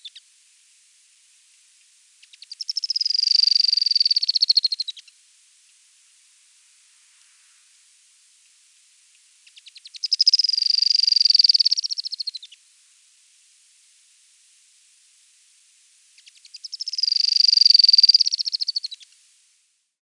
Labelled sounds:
Rusty-vented Canastero (Asthenes dorbignyi)